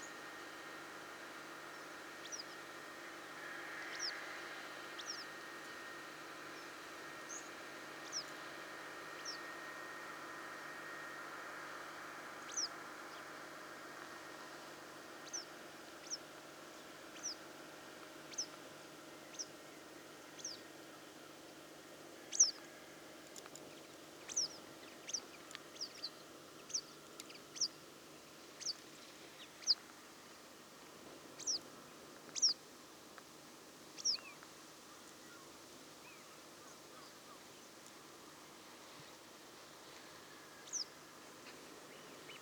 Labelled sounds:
Western Yellow Wagtail (Motacilla flava)
- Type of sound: flight call